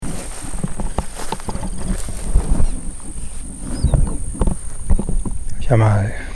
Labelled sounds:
Ibera Seedeater (Sporophila digiacomoi)
- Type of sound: call
- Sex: male
- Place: Estancia El Tránsito (CLT), Corrientes (Ibera), Argentina
- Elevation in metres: 50
- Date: 2011-12-15 12:00
- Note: Ind. 23 Sporophila digiacomoi sp. nov. (Lopez-Lanus 2015). BLL 341-051. Corte original total (especimen acustico para estudio)